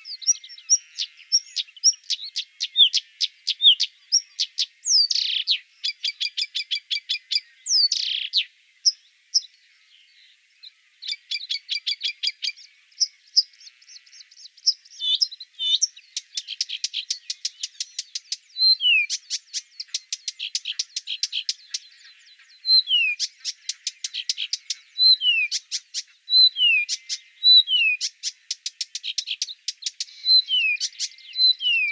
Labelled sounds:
Blyth's Reed Warbler (Acrocephalus dumetorum)
- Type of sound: song